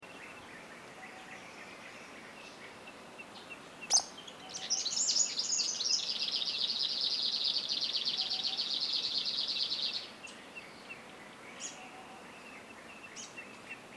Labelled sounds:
Northern Double-collared Sunbird (Cinnyris reichenowi)
- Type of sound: song
- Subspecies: reichenowi
- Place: Gwassi Hills, Kenya
- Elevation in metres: 1850
- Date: 2014-11-04 10:15